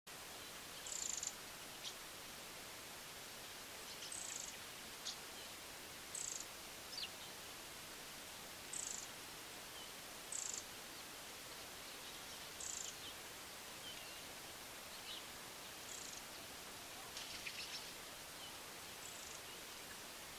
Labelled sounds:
Eurasian Wren (Troglodytes troglodytes)
- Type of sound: call
- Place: arroyo algarbe, hinojos, huelva, andalucía, Spain
- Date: 2015-12-10